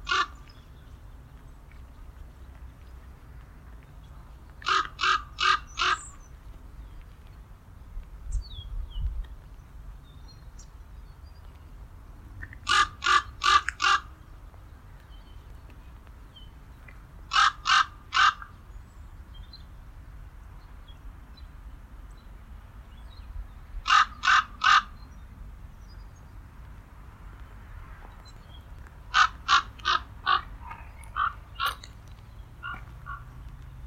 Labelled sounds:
Northern Raven (Corvus corax)